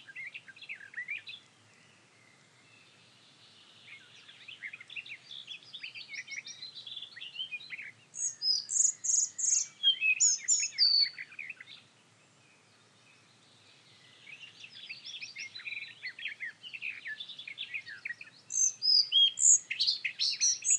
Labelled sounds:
Collared Flycatcher (Ficedula albicollis)
- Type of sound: song